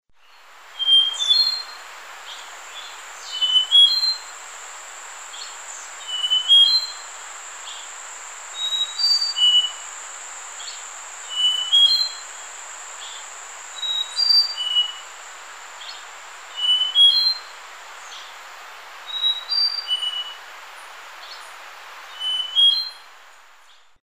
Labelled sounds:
Slaty-backed Nightingale-Thrush (Catharus fuscater)
- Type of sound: song
- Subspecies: fuscater
- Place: Pichincha: Calacalí-Nanegalito road, Ecuador
- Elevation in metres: 2400